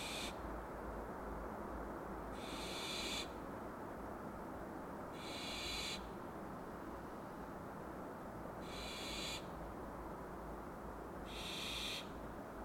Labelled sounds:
Western Barn Owl (Tyto alba)